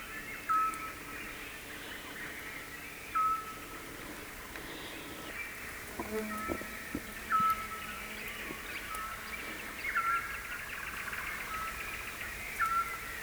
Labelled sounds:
Eurasian Scops Owl (Otus scops)
- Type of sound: song